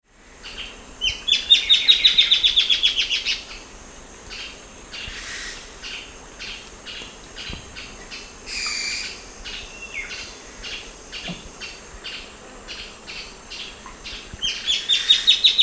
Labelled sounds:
Black-chinned Antbird (Hypocnemoides melanopogon)
- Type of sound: song
- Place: Peru ExplorNapo and ACTS, Loreto, Peru
- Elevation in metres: 100
- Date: 2011-08-10 11:42